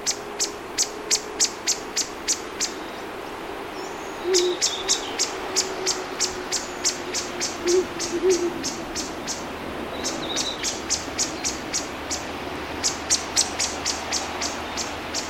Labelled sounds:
Chestnut Thrush (Turdus rubrocanus)
- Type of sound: call